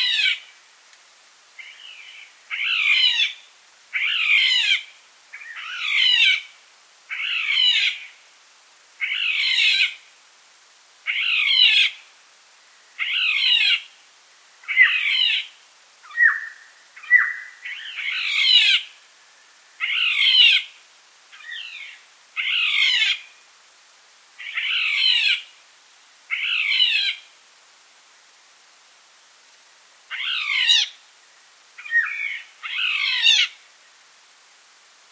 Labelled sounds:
Black-headed Oriole (Oriolus larvatus)